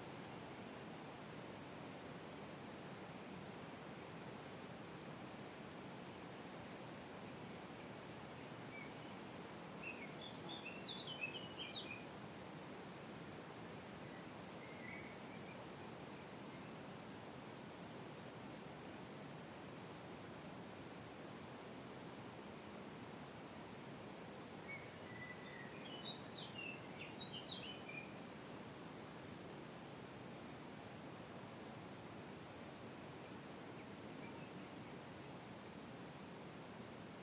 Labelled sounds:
Eurasian Golden Oriole (Oriolus oriolus)
- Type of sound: song